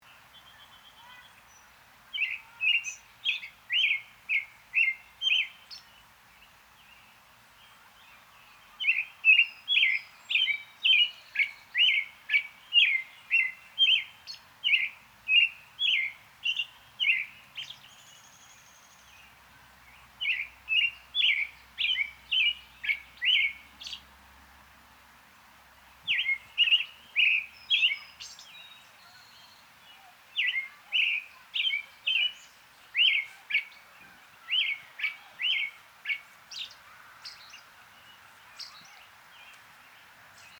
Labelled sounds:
American Robin (Turdus migratorius)
- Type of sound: song
- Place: Rancho San Rafael, Washoe County, Reno, Nevada, United States
- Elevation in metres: 1400
- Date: 2020-06-14 11:30